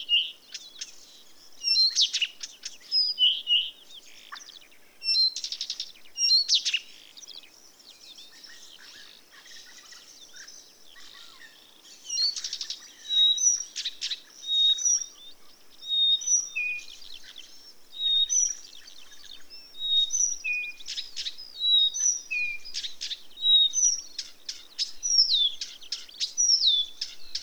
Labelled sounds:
Blyth's Reed Warbler (Acrocephalus dumetorum)